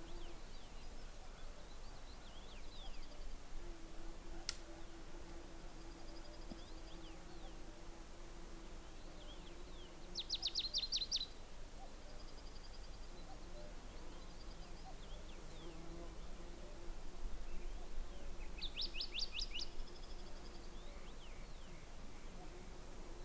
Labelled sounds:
Dusky Warbler (Phylloscopus fuscatus)
- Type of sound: song